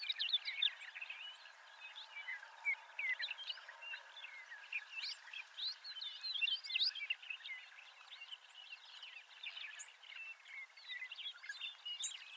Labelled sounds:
Western Meadowlark (Sturnella neglecta)